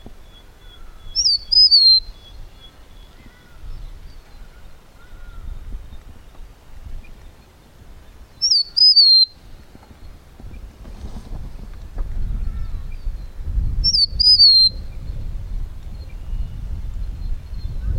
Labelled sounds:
Rufous-naped Lark (Mirafra africana)
- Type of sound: call